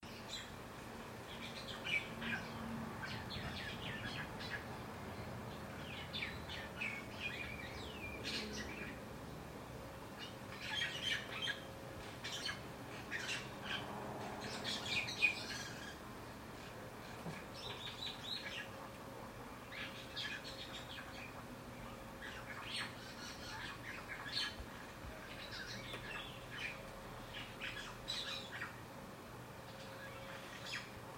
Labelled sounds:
Common Myna (Acridotheres tristis)
- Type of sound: call, song
- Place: Kaneohe, Honolulu County, Hawaii, United States
- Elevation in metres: 30
- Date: 2014-12-26 08:00